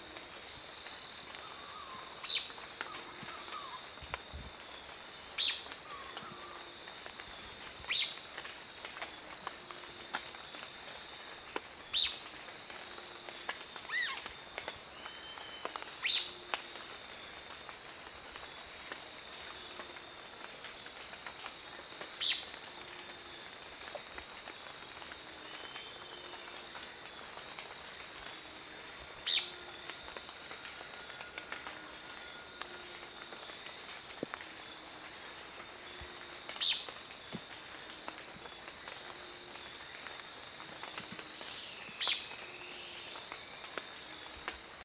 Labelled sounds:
Chestnut-belted Gnateater (Conopophaga aurita)